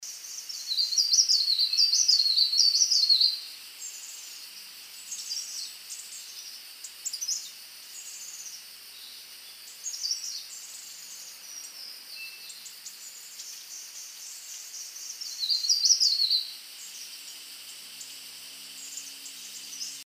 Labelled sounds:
Mountain Leaf Warbler (Phylloscopus trivirgatus)
- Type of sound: song
- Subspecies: kinabaluensis
- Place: Mount Kinabalu, Sabah, Borneo, Malaysia
- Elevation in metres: 3600
- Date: 2008-07-04